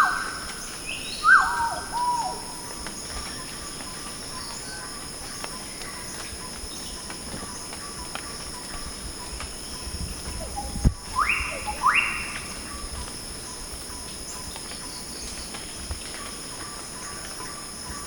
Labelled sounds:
White-crowned Shama (Copsychus stricklandii)
- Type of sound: song
- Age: adult
- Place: Kinabatangan District (near Kinabatangan), Bahagian Sandakan, Sabah, Malaysia
- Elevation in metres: 20
- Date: 2022-05-26 06:00